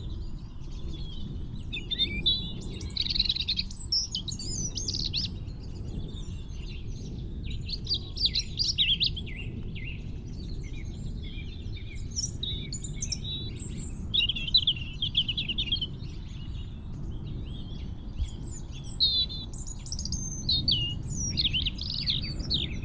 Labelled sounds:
European Robin (Erithacus rubecula)
- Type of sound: song